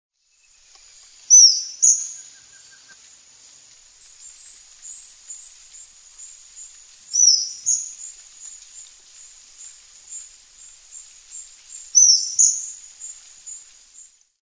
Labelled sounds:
Ruddy-tailed Flycatcher (Terenotriccus erythrurus)
- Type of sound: song
- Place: km 88 area, Bolivar, Venezuela
- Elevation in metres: 100
- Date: 1994-07-04 09:30
- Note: ID certainty 100%. (Archiv. tape 11 side B track 5 seq. A)